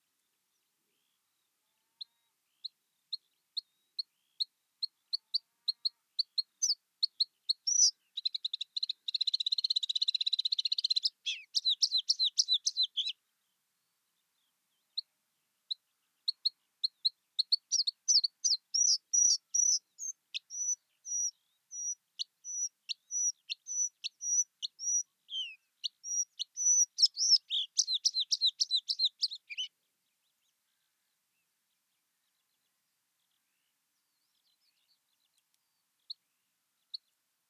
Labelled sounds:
Bluethroat (Luscinia svecica)
- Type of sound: song